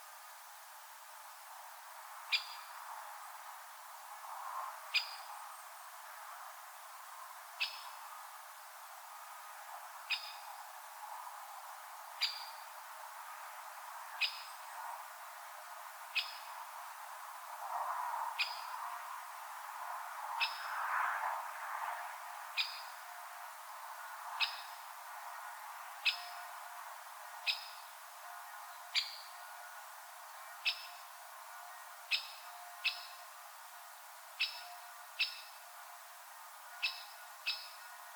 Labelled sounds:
Great Spotted Woodpecker (Dendrocopos major)
- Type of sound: call